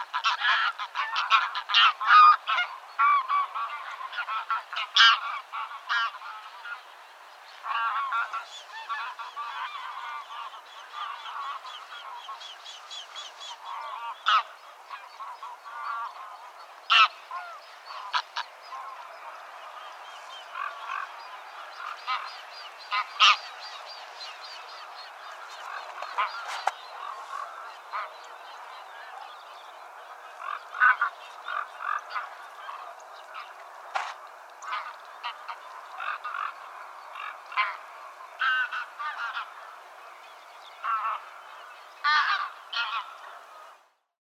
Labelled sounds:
Greylag Goose (Anser anser)